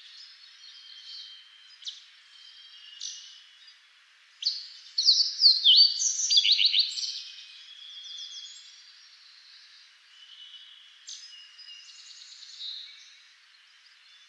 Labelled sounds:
Sooty Fox Sparrow (Passerella unalaschcensis)
- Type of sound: song